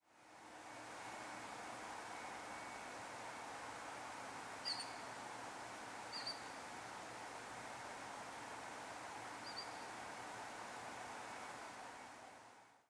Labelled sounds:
Eurasian Coot (Fulica atra)
- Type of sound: nocturnal flight call
- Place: Stockholm, Stockholm Municipality, Stockholms län, Sweden
- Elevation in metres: 30
- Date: 2022-03-16 02:00